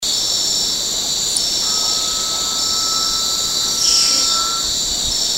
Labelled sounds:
Black-crowned Pitta (Erythropitta ussheri)
- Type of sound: song
- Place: Borneo Rainforest Lodge, Danum Valley, Sabah, Borneo, Malaysia
- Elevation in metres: 300
- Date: 2009-08-09